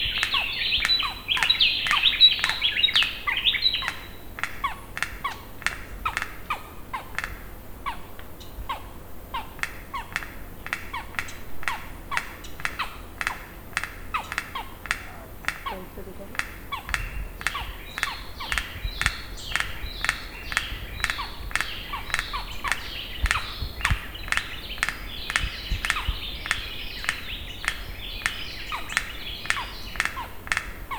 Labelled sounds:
Horned Guan (Oreophasis derbianus)
- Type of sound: alarm call